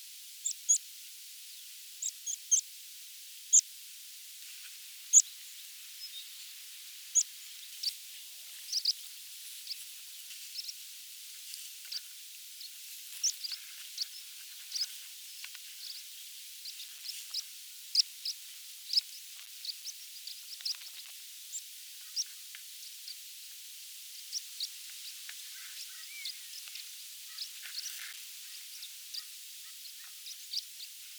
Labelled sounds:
Meadow Pipit (Anthus pratensis)
- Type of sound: flight call
- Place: Mas Chauvet / ISTRES, France
- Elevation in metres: 30
- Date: 2017-02-23 15:00